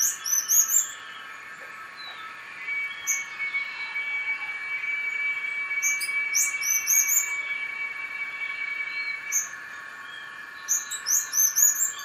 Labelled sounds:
Crowned Slaty Flycatcher (Griseotyrannus aurantioatrocristatus)
- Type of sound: song